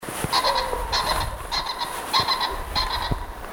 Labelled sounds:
Common Pheasant (Phasianus colchicus)
- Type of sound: song
- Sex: male
- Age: adult
- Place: Gmina Kleszczewo (near Tanibórz), Poznański, Greater Poland Voivodeship, Poland
- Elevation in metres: 90
- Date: 2022-03-25 19:30